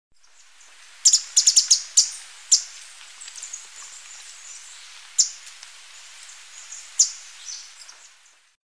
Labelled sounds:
Handsome Flycatcher (Nephelomyias pulcher)
- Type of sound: call, agitated calls in flight
- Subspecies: pulcher
- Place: Pichincha: Mindo area, Ecuador
- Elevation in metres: 1600